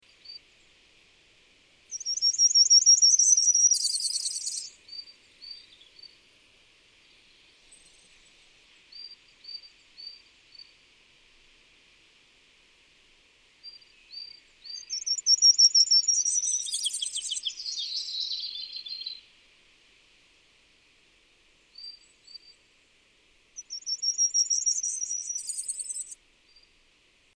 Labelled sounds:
Yellowhammer (Emberiza citrinella)
- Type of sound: aberrant, song
- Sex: male
- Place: Gmina Fredropol, przemyski, Województwo podkarpackie, Poland
- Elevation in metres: 420
- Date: 2017-07-28 12:00